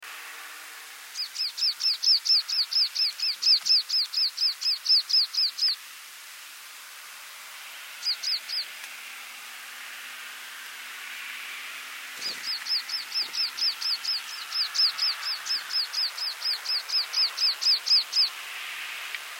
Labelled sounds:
Rufous-eared Warbler (Malcorus pectoralis)
- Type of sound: Call
- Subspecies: pectoralis
- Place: Eierkop, South Africa
- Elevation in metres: 800
- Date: 2010-05-31 11:07